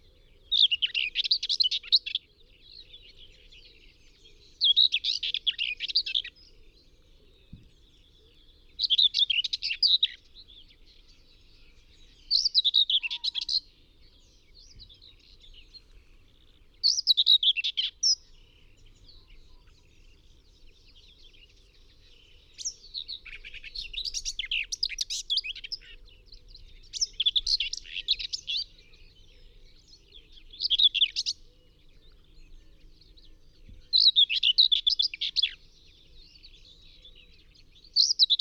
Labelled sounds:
Common Whitethroat (Curruca communis)
- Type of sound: song